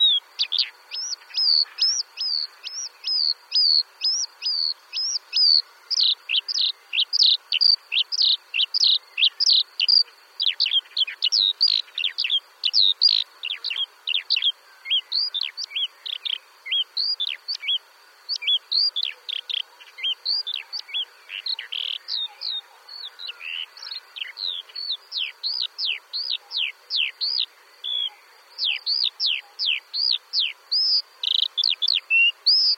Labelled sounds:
Eurasian Skylark (Alauda arvensis)